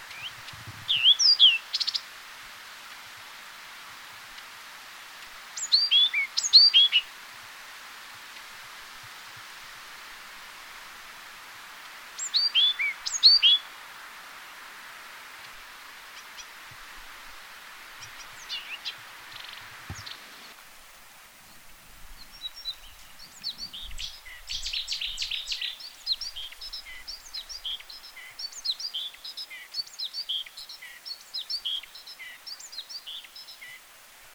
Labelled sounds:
Large-billed Reed Warbler (Acrocephalus orinus)
- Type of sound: song